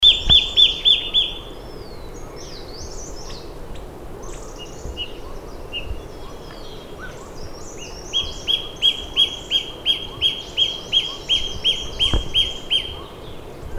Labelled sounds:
Himalayan Cutia (Cutia nipalensis)
- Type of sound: call
- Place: Trongsa, Trongsa, Bhutan
- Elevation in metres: 2100
- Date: 2019-04-09 07:00